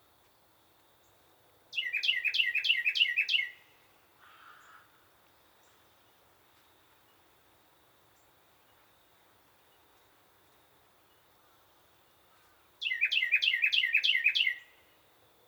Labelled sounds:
Carolina Wren (Thryothorus ludovicianus)
- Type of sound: call